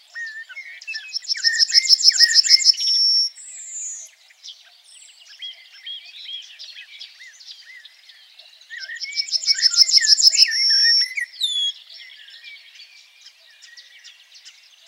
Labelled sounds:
Yellowhammer (Emberiza citrinella)
- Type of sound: song